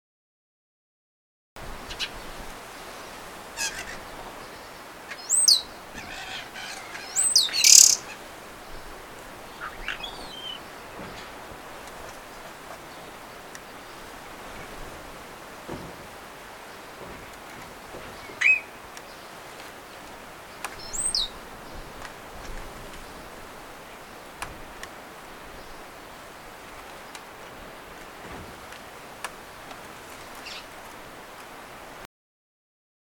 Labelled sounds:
Common Starling (Sturnus vulgaris)
- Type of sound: call
- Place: eBird hotspot: Kirkjubøur, Faroe Islands, Denmark
- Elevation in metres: 0
- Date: 2022-05-13 10:30
- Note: Recorded with my ZOOM H5 Handy Recorder. High Pass Filter applied with Audacity. Starlings and House Sparrows having nests in the same stone wall. This bird sounded like it was a beginner to make sound. Maybe a young bird